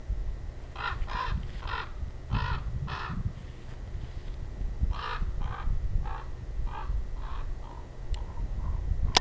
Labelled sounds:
Northern Raven (Corvus corax)
- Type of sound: flight call
- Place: Donske, Ukraine
- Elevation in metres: 280
- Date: 2019-08-22 10:00